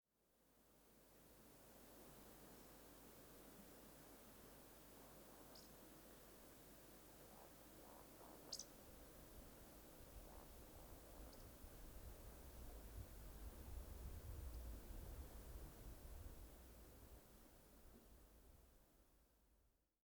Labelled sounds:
Eurasian Woodcock (Scolopax rusticola)
- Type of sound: flight call
- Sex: male
- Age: adult
- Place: Rùm, Highland Council, Scotland, United Kingdom
- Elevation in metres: 10
- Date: 2021-05-08 04:03